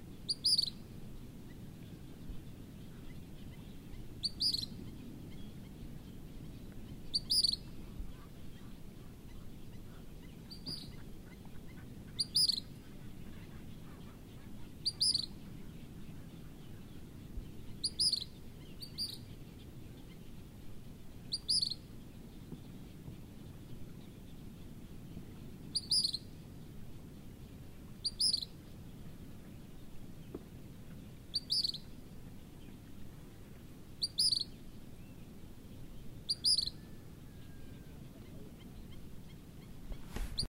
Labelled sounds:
Grey Kingbird (Tyrannus dominicensis)
- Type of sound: song